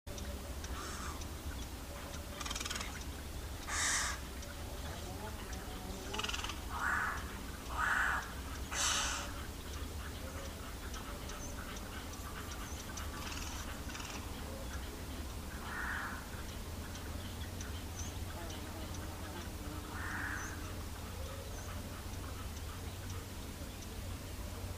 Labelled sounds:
Eurasian Hoopoe (Upupa epops)
- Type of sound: call
- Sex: female, male
- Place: la lantejuela, sevilla, andalucía, Spain
- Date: 2016-04-07
- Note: El lugar es un mosaico de barbechos, trigales y olivar de secano salpicado por algún arroyo y laguna